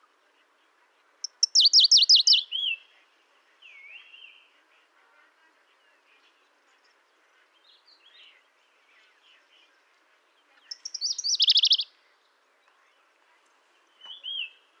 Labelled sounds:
Yellow-streaked Warbler (Phylloscopus armandii)
- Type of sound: song
- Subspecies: perplexus
- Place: Bei Mu Ping, A Ba Zhou, Si chuan, China
- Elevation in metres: 3375
- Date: 2012-06-08 13:30